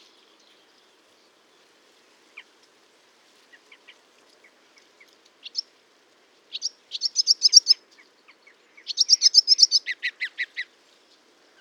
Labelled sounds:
Icterine Warbler (Hippolais icterina)
- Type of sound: song